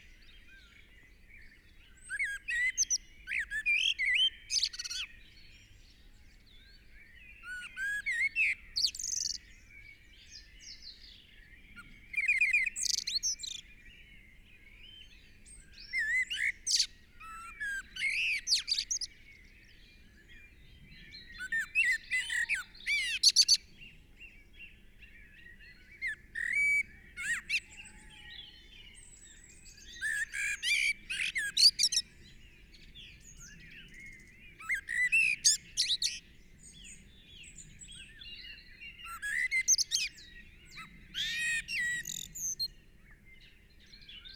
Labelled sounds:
Common Blackbird (Turdus merula)
- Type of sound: song